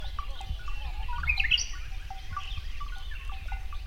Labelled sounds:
Manchurian Bush Warbler (Horornis canturians)
- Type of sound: song
- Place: M. Nonghet, Xiangkhouang Province, Laos
- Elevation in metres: 1400
- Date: 2011-03-20 08:57